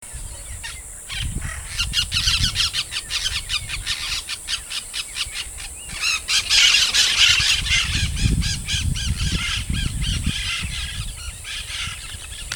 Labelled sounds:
Orange-fronted Parakeet (Eupsittula canicularis)
- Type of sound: flight call, song
- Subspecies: canicularis
- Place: Carretera hacia Aldea Villa Real, Francisco Morazán, Honduras
- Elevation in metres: 1100
- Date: 2016-06-25 10:00